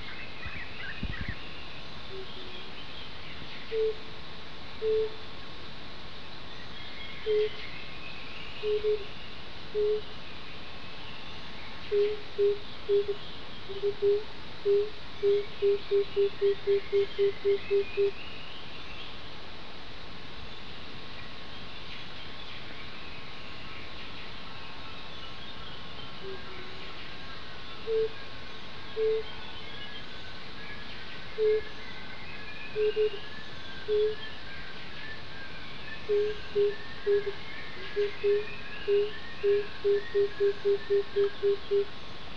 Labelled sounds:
Tambourine Dove (Turtur tympanistria)
- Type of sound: song